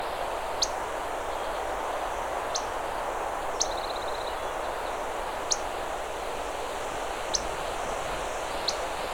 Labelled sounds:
Buff-breasted Flycatcher (Empidonax fulvifrons)
- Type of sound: call
- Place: San Antonio de las Alanzas, Coahuila, Mexico
- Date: 2000-05-31 08:00
- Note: ID certainty 100%. (Archiv. tape 101 side B track 30 seq. A)